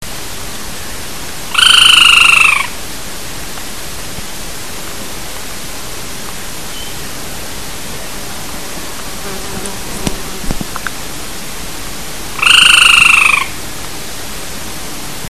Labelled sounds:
Pale-bellied Tapaculo (Scytalopus griseicollis)
- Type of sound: Scolds
- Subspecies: gilesi
- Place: Alto Cantagallos, San Vicente, Yariguies, Santander, 06°49N, 73°22, Colombia
- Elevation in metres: 2500
- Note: ref: Donegan, T.M. & Avendaño-C., J.E. 2008. Notes on Tapaculos (Passeriformes: Rhinocryptidae) of the Eastern Andes of Colombia and Venezuelan Andes, with a new subspecies of Scytalopus griseicollis from Colombia. Ornitología Colombiana 6: 24-65